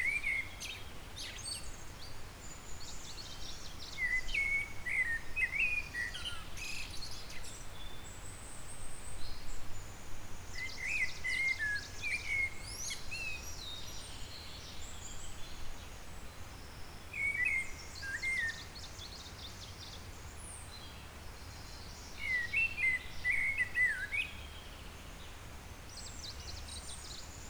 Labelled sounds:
Common Blackbird (Turdus merula)
- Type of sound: song